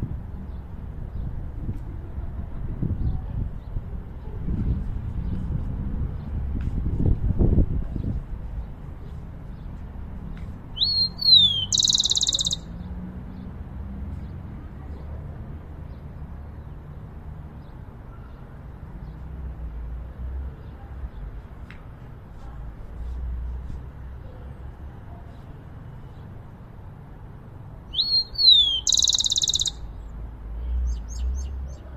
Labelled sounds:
Rufous-collared Sparrow (Zonotrichia capensis)
- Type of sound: song